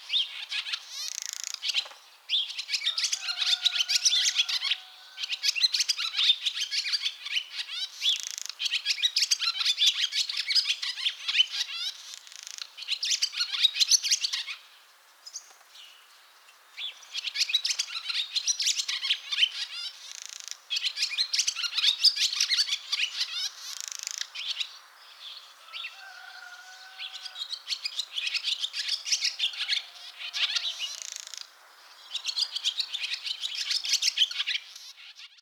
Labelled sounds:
Barn Swallow (Hirundo rustica)